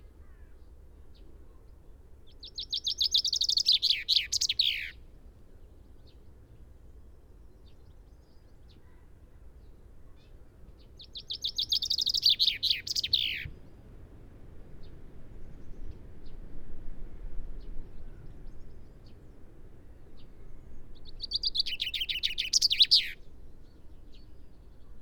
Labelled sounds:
Common Chaffinch (Fringilla coelebs)
- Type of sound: song